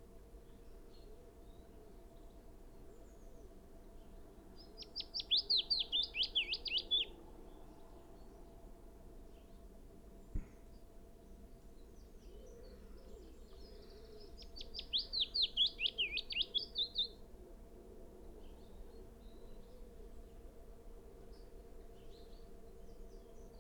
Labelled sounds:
Willow Warbler (Phylloscopus trochilus)
- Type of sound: song